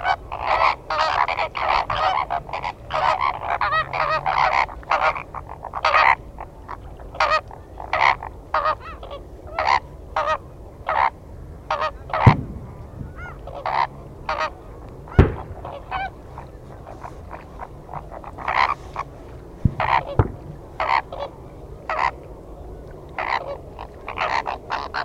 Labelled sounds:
Greater Flamingo (Phoenicopterus roseus)
- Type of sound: call